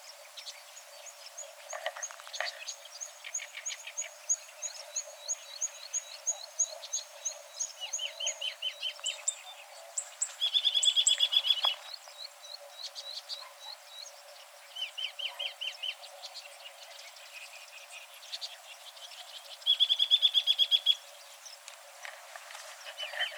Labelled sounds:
Reed Parrotbill (Calamornis heudei)